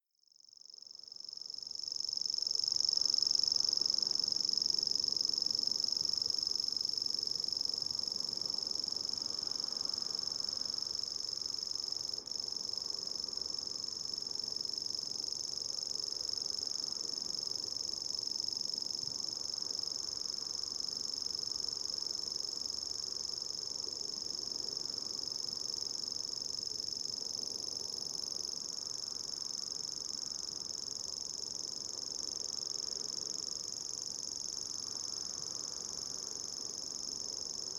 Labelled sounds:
Common Grasshopper Warbler (Locustella naevia)
- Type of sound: song
- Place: Cahore Marsh, Ireland
- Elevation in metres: 0
- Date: 2022-05-06 22:00